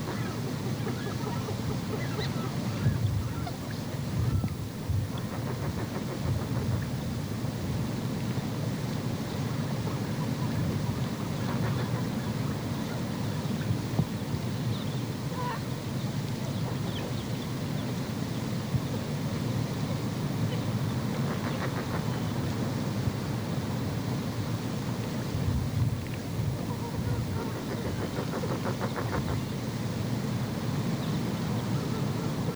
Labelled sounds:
Roseate Spoonbill (Platalea ajaja)
- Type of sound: call on ground